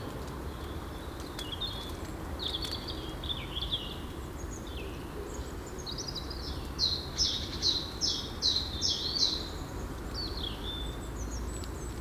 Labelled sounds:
Lady Amherst's Pheasant (Chrysolophus amherstiae)
- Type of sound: call